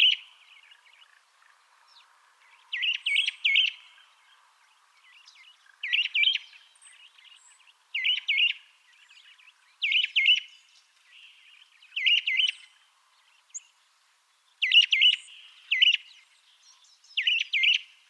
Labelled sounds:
Crissal Thrasher (Toxostoma crissale)
- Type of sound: call